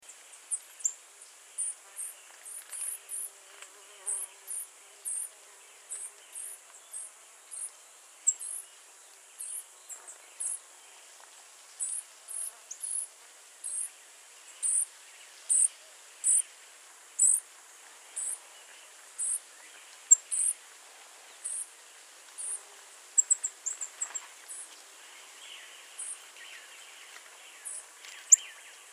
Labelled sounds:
Slaty Tanager (Creurgops dentatus)
- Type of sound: call
- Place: Abra Maruncunca, Puno, Peru
- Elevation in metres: 2050
- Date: 2009-11-08 16:10
- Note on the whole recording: two call types from two different individuals in this cut